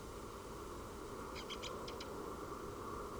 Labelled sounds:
Ring Ouzel (Turdus torquatus)
- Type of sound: nocturnal flight call
- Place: Guerfand, Saône-et-Loire, Bourgogne-Franche-Comté, France
- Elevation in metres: 200
- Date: 2021-10-22 06:56